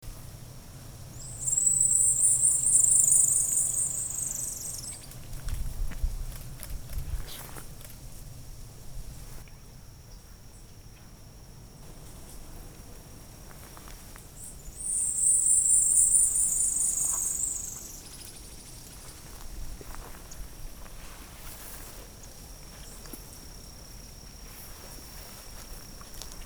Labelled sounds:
Zapata Sparrow (Torreornis inexpectata)
- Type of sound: call, song
- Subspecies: inexpectata
- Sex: female, male
- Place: La Turba, Cienaga Zapata, Matanzas, Cuba
- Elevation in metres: 10
- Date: 2014-11-23 10:00
- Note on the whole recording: Woodland edge in sawgrass swamp